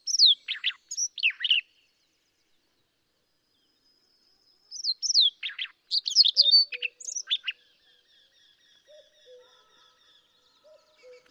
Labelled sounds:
Siberian Rubythroat (Calliope calliope)
- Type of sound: song